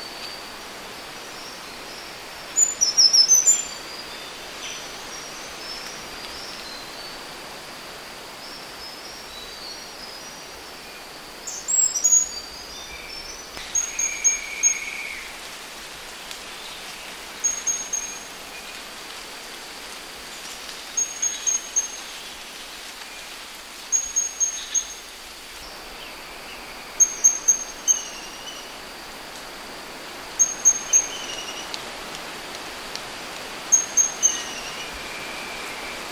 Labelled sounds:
Damar Flycatcher (Ficedula henrici)